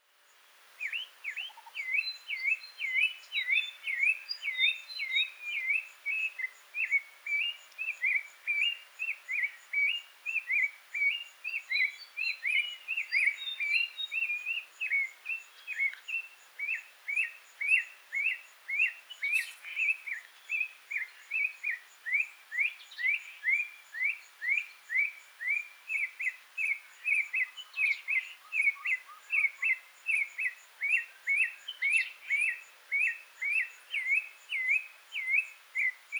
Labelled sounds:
African Thrush (Turdus pelios)
- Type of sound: song
- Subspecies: chiguancoides
- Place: Le Firdou, Kolda, Casamance, Senegal
- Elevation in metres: 10
- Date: 2017-05-18 07:15
- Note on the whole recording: Same bird as XC370970 and XC370971